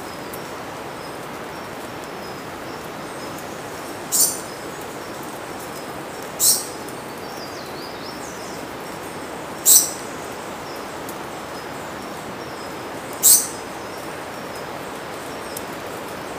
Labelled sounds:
Black-cheeked Gnateater (Conopophaga melanops)
- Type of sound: call